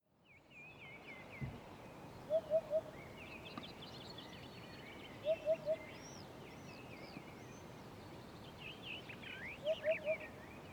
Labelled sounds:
Eurasian Hoopoe (Upupa epops)
- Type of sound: song
- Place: Montagna dei Fiori, AP, Italy
- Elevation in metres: 1100
- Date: 2017-05-05 10:30
- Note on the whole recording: A pair in a clearing of a mixed coniferous wood